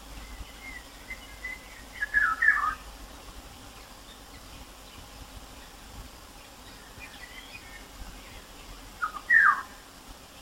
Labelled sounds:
Eurasian Golden Oriole (Oriolus oriolus)
- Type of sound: song